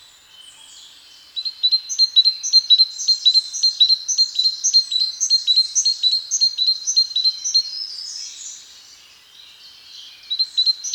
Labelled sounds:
Great Tit (Parus major)
- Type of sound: song
- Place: Séméac, Hautes-Pyrénées, Occitanie, France
- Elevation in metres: 340
- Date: 2019-04-15 08:00
- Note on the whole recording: Tascam DR05 and Wildtronics parabole. Special song